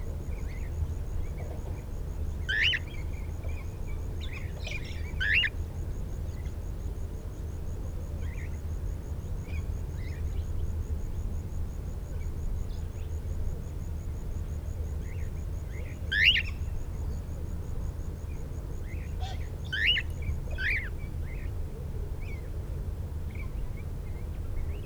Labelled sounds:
Cockatiel (Nymphicus hollandicus)